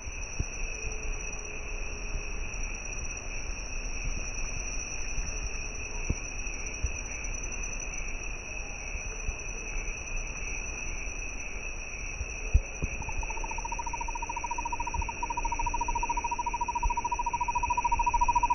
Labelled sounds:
Black-capped Screech Owl (Megascops atricapilla)
- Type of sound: song